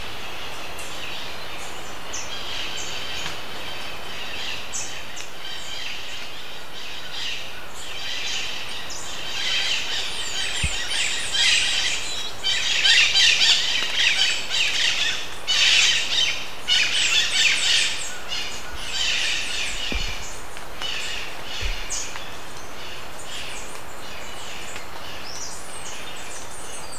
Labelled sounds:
Scarlet-fronted Parakeet (Psittacara wagleri)
- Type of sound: flight call
- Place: Parque Regional Barbas-Bremen, Filandia, Quindio. Sector Bremen-La Popa, Colombia
- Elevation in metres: 1800
- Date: 2007-11-04 08:55
- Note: OHM001B 2045. Bandada en vuelo cerca del dosel. Bosque montano bajo. A 30m del mic. Vocalización natural